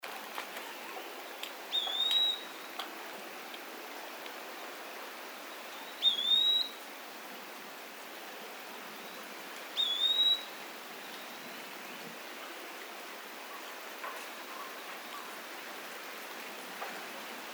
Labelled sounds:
Eastern Wood Pewee (Contopus virens)
- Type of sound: song
- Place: La Paz, Departamento de La Paz, Honduras
- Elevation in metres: 750
- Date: 2020-05-01 06:00
- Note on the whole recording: Grabado con Olympus LS P4 sin micrófono externo. se normalizo el canto a -3dB. el lugar es un bosque seco